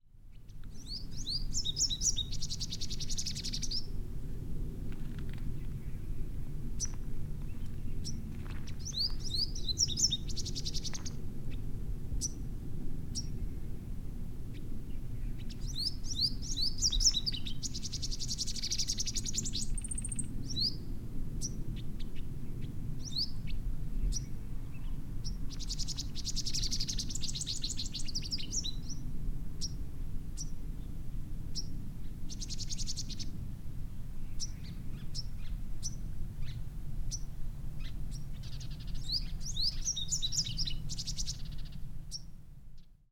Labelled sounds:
Purple Sunbird (Cinnyris asiaticus)
- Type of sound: call, song
- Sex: male
- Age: adult
- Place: Wadi near Masafi, Ras al Khaimah, United Arab Emirates
- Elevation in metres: 550
- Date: 2022-11-13 07:00
- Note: Song of male in low acacia tree in wadi. Also calls of Lesser Whitethroat in background. Same bird as featured in XC783124